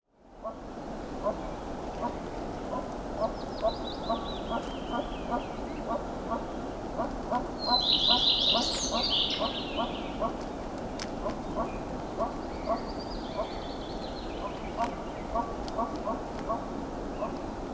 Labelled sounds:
Western Capercaillie (Tetrao urogallus)
- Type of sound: call
- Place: Älvdalen Municipality, Dalarna County, Sweden
- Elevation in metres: 700
- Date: 2022-05-29 08:30